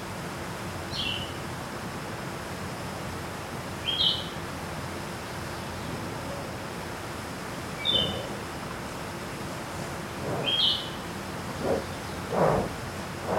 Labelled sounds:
Andean Solitaire (Myadestes ralloides)
- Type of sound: song